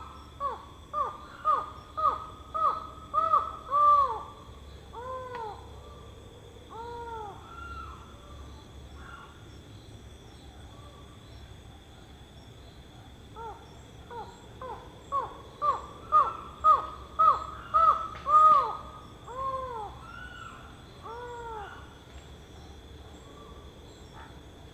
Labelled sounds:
Collared Forest Falcon (Micrastur semitorquatus)